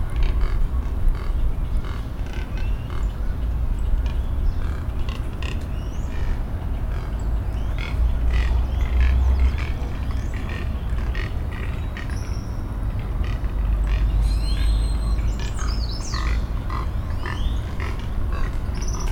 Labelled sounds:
Neotropic Cormorant (Nannopterum brasilianum)
- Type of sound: song